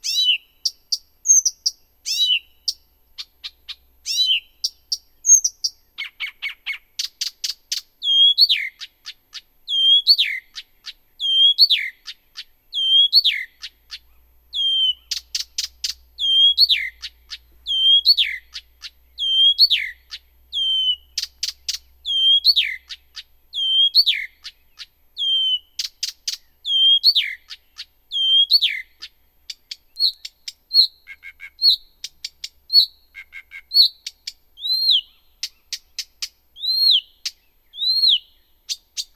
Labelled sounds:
Blyth's Reed Warbler (Acrocephalus dumetorum)
- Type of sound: song